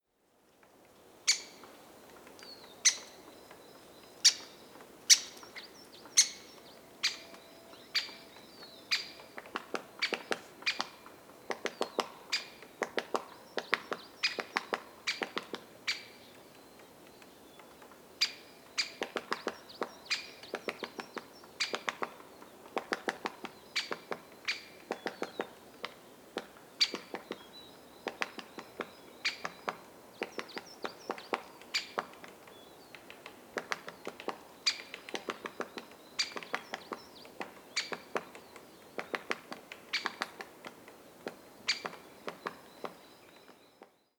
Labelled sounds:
Great Spotted Woodpecker (Dendrocopos major)
- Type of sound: call
- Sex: female
- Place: Gmina Wyry (near Wyry), Powiat mikołowski, Śląskie, Poland
- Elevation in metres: 260
- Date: 2021-03-02 15:15